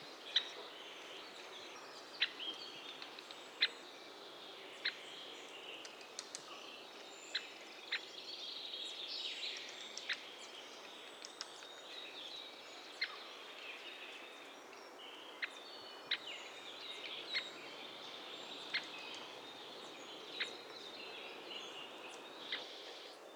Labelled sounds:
Eurasian Three-toed Woodpecker (Picoides tridactylus)
- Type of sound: call
- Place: Grande-Rivière Château, Jura, Bourgogne-Franche-Comté, France
- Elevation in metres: 1100
- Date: 2021-03-31 07:30